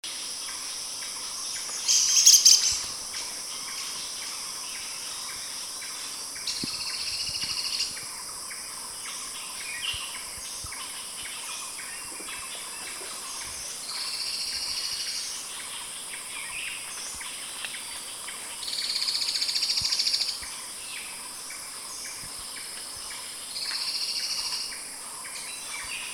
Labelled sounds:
Black-and-buff Woodpecker (Meiglyptes jugularis)
- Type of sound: call
- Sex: female, male
- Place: Kaeng Krachan National Park, KM 26-29, Phetchaburi, Thailand
- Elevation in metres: 850
- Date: 2014-03-13 08:15
- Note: Two birds, male and female, at stump of large dead tree, at km 23 along the road to summit